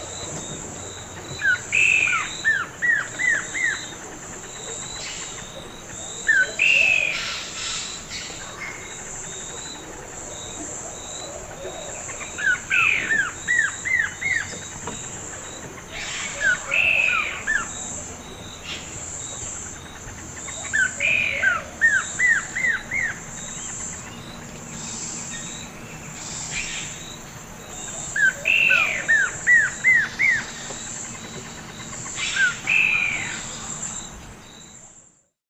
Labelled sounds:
Riparian Antbird (Cercomacroides fuscicauda)
- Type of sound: duet